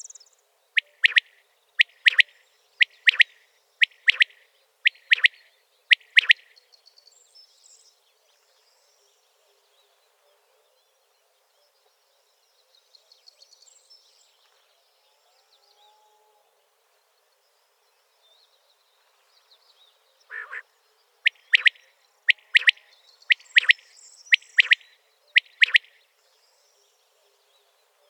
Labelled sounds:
Common Quail (Coturnix coturnix)
- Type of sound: song